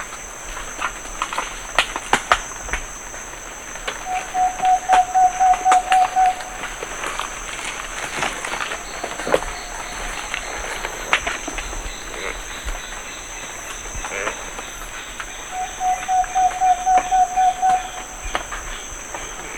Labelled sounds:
Thrush-like Antpitta (Myrmothera campanisona)
- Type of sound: song